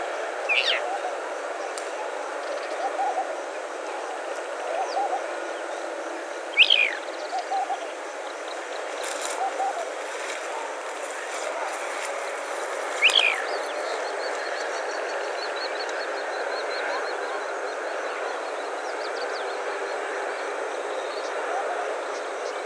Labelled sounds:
Rufous-tailed Lark (Ammomanes phoenicura)
- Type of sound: call